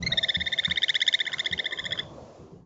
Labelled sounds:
Biddulph's Ground Jay (Podoces biddulphi)
- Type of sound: call
- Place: Just outside Jinlucun, Bayinguoleng Mengguzizhizhou, Xinjiang Weiwuerzizhiqu, China
- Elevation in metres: 850
- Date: 2011-05-10 08:30